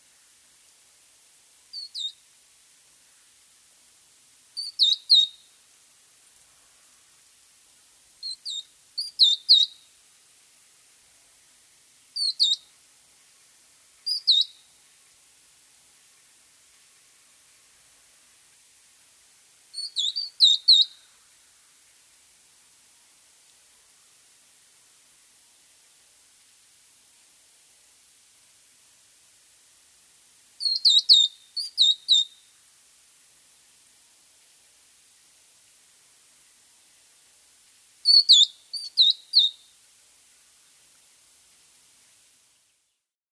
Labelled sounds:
Verdin (Auriparus flaviceps)
- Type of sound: song